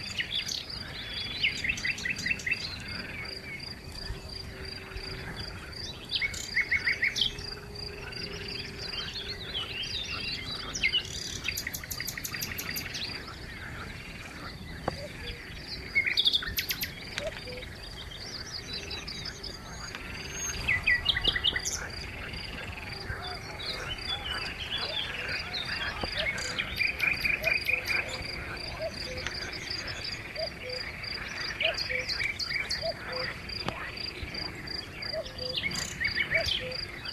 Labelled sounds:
Common Nightingale (Luscinia megarhynchos)
- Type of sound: song